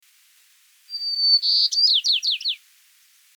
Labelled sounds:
White-crowned Sparrow (Zonotrichia leucophrys)
- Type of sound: song
- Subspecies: oriantha
- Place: University of Colorado Alpine Research Station, United States
- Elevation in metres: 3400
- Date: 2014-07-19 09:42
- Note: A "Mountain" (dark-lored, ssp. oriantha) White-crowned Sparrow singing from krummholz